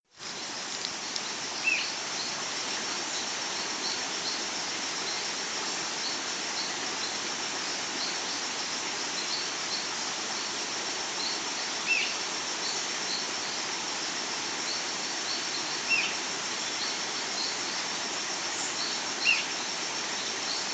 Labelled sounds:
White-browed Antbird (Myrmoborus leucophrys)
- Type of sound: call
- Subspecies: erythrophrys
- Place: Santa María, Boyacá, Colombia
- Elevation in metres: 800
- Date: 2016-04-21 06:00